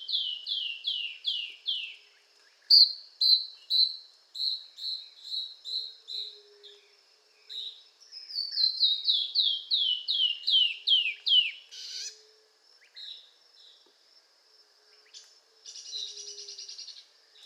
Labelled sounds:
Canyon Wren (Catherpes mexicanus)